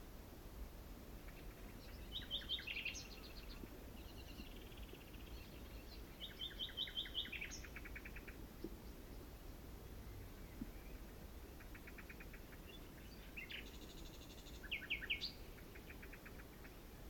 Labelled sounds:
Common Nightingale (Luscinia megarhynchos)
- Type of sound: song
- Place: Region Hannover (near Uetze), Niedersachsen, Germany
- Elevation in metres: 60
- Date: 2021-04-30 20:18